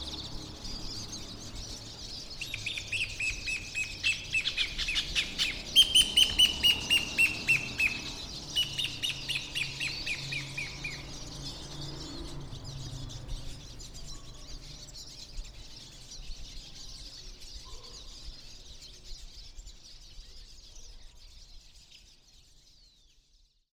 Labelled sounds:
Hooded Siskin (Spinus magellanicus)